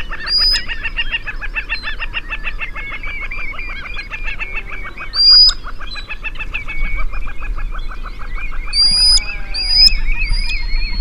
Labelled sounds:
Common Sandpiper (Actitis hypoleucos)